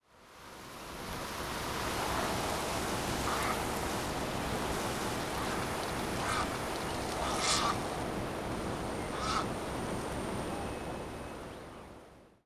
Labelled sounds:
Purple Heron (Ardea purpurea)
- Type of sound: call, flight call
- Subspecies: manilensis
- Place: Haiwan Forest Park, Fengxian, Shanghai, China
- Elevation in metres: 0
- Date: 2023-06-17 09:59